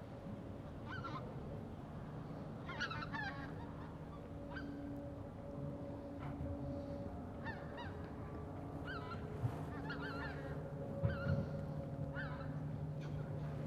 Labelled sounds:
Greater White-fronted Goose (Anser albifrons)
- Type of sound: flight call